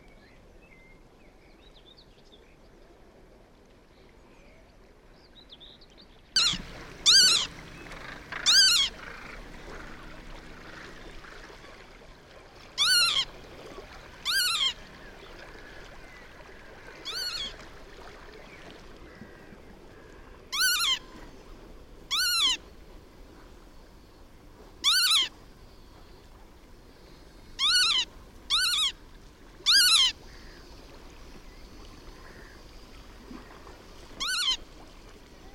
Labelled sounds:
Northern Lapwing (Vanellus vanellus)
- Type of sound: alarm call